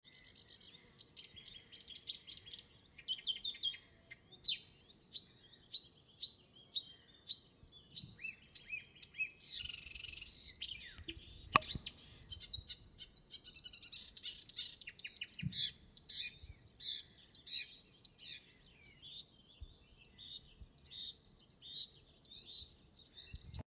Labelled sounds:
Marsh Warbler (Acrocephalus palustris)
- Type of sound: song
- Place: Łąka, pszczyński, śląskie, Poland
- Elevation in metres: 260
- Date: 2016-06-02 08:00